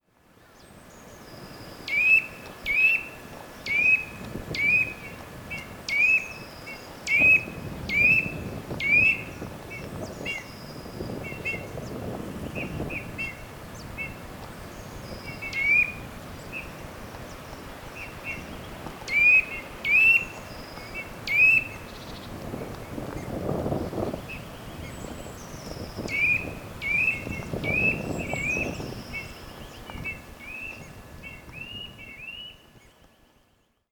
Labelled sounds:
Eurasian Nuthatch (Sitta europaea)
- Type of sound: call
- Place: Penijõe, Lihula Parish, Lääne maakond, Estonia
- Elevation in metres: 0
- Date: 2017-04-08 12:10